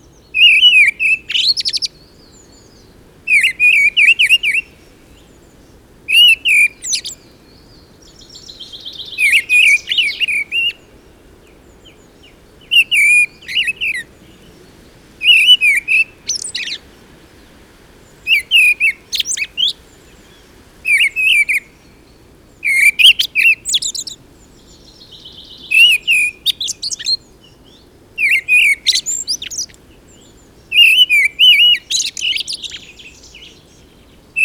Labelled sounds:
Mistle Thrush (Turdus viscivorus)
- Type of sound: song